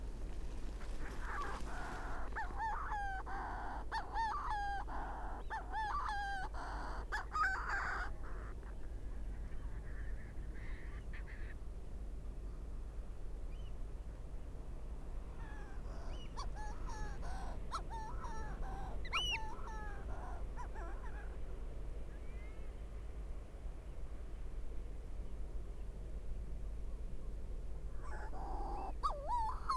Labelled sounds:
Manx Shearwater (Puffinus puffinus)
- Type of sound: call, song
- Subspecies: puffinus
- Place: Skokholm Island, Pembrokeshire, Wales, United Kingdom
- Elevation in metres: 30
- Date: 2016-05-22 00:24